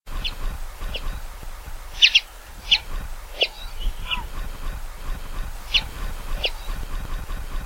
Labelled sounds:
Twite (Linaria flavirostris)
- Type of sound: call
- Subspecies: flavirostris
- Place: Vardö, Varanger peninsula, Norway
- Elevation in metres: 10
- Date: 2005-07-18 07:00